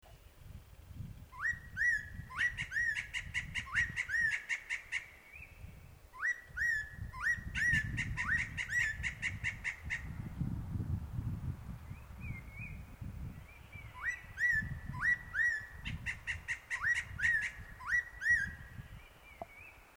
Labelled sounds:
Giant Laughingthrush (Ianthocincla maxima)
- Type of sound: song
- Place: Bei Mu-Ping area, Wolong-Balang Shan highway, Sichuan, China
- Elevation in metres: 3400
- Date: 2010-05-03 15:00